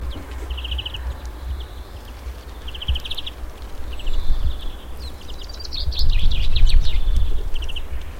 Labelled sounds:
European Greenfinch (Chloris chloris)
- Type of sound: song
- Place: Straumsbukta, Norway
- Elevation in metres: 20
- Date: 2010-04-18 10:00